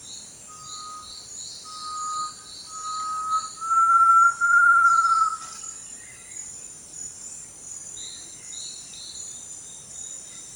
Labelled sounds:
Great Tinamou (Tinamus major)
- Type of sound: song